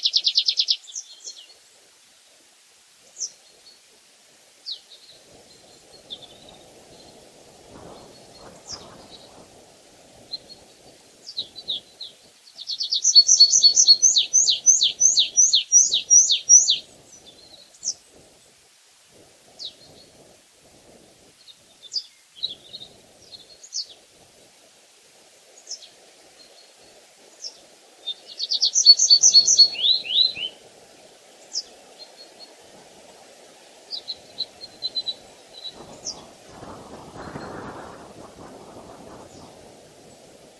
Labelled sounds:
Tree Pipit (Anthus trivialis)
- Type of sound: song